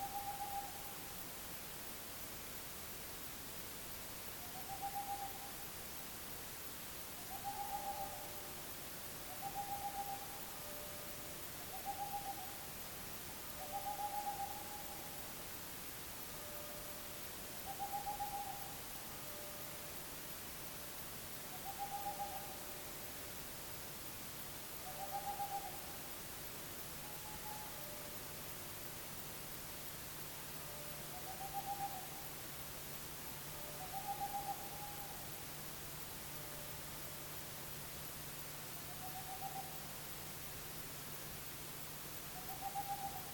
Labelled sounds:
Boreal Owl (Aegolius funereus)